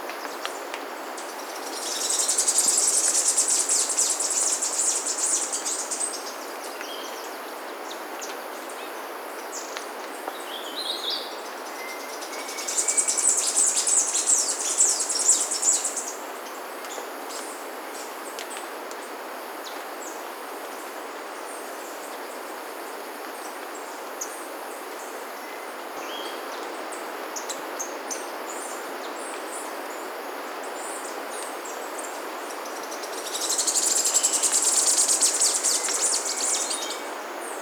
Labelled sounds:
Oleaginous Hemispingus (Sphenopsis frontalis)
- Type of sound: song
- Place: Guacamayos Ridge, Napo, Ecuador
- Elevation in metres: 2200
- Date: 2017-09-17 08:30